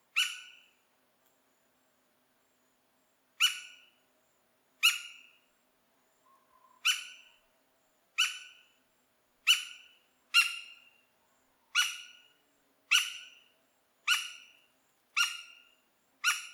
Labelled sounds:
Greater Yellownape (Chrysophlegma flavinucha)